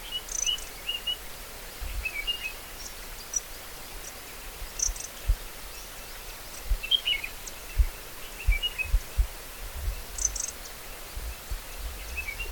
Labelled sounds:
Black-throated Bushtit (Aegithalos concinnus)
- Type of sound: song